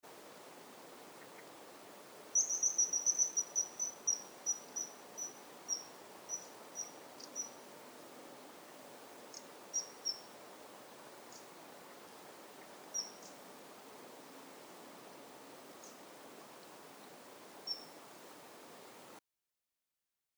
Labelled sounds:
Common Kingfisher (Alcedo atthis)
- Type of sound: flight call
- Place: Bobingen / Schwettinger -in Bayern, Germany
- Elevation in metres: 516
- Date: 2018-11-10